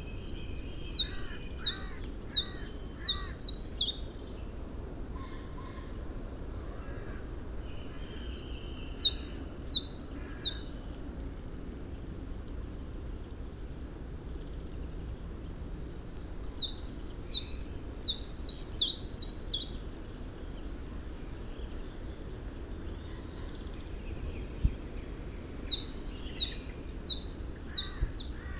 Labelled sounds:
Common Chiffchaff (Phylloscopus collybita)
- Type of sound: song